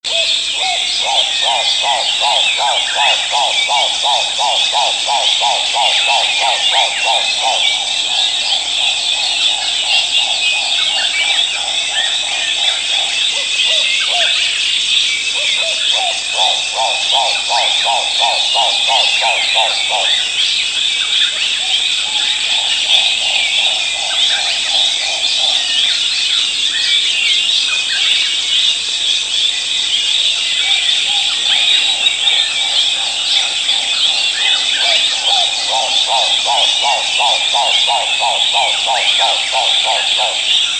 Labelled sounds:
Livingstone's Turaco (Tauraco livingstonii)
- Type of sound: song
- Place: Chervemba-area_unspecified_meters, Ndundulu Forest, Udzungwa Mts, Tanzania
- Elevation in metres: 2130
- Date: 1991-12-03 05:47